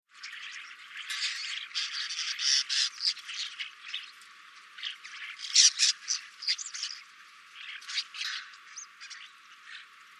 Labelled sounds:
Common Starling (Sturnus vulgaris)
- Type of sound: call
- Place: Enebågsudden, Brevik, Västergötland, Sweden
- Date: 2008-07-20
- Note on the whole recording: Flock of juveniles